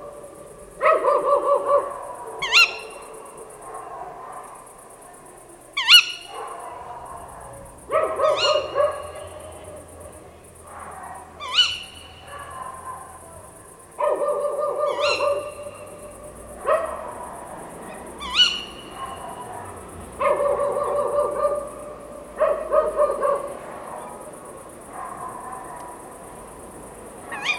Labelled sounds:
Tawny Owl (Strix aluco)
- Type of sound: call